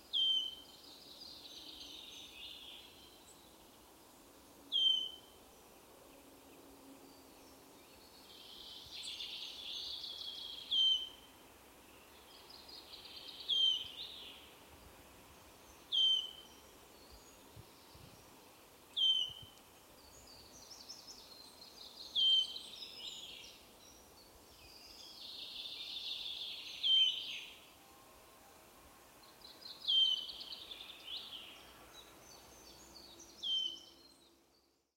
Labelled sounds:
Wood Warbler (Phylloscopus sibilatrix)
- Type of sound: call